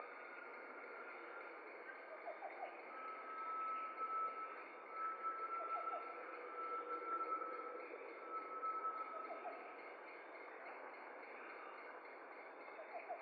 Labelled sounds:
Great Tinamou (Tinamus major)
- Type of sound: song
- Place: Bolpebra (near Centro), Nicolas Suarez, Departamento de Pando, Bolivia
- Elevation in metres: 280
- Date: 2021-10-08 05:35
- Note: record taken in Tall terra firme forest with at least White-throated Tinamou (Tinamou guttatus) and Brazilian Tinamou (Crypturellus strigulosus). We like to know which Tinamou this is. I assume that the 3 tone sound every 3.5 seconds at about 700Hz from Spider Monkey comes